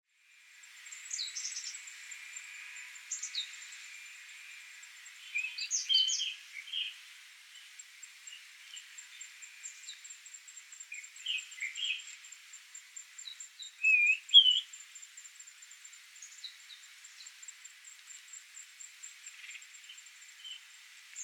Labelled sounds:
Japanese Tit (Parus minor)
- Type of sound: call
- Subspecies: commixtus
- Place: Xiamen Botanical Garden, Xiamen, Fujian, China
- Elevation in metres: 170
- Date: 2020-08-02 15:30